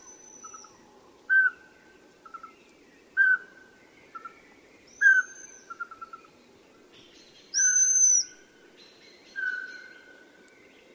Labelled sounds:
Eurasian Pygmy Owl (Glaucidium passerinum)